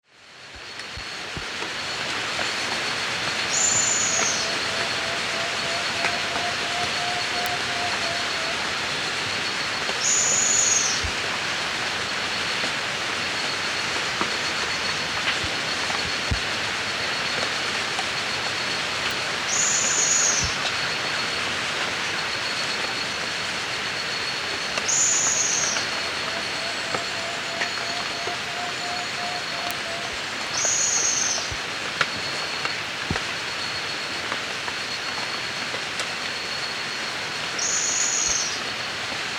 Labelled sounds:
Spotted Barbtail (Premnoplex brunnescens)
- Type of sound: call
- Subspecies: brunnescens
- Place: Napo: km 3 Narupa-Loreto road, Ecuador
- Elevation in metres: 1250
- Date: 1996-09-09 06:10